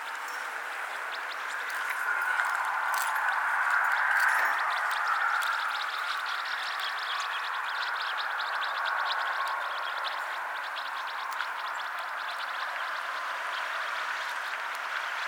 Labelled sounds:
Red Crossbill (Loxia curvirostra)
- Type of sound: call